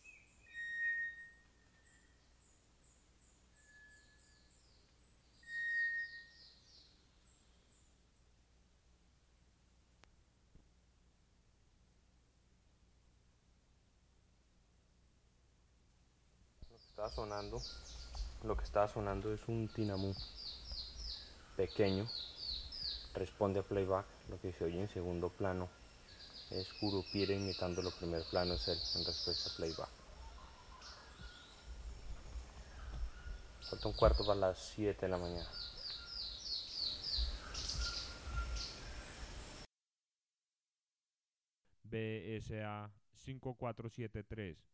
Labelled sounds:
Cinereous Tinamou (Crypturellus cinereus)
- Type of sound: song